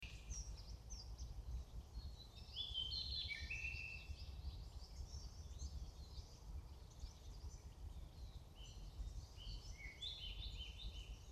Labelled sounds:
Lesser Racket-tailed Drongo (Dicrurus remifer)
- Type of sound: call, song
- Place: Sukna RF, West Bengal, India
- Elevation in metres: 220
- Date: 2015-12-18 07:00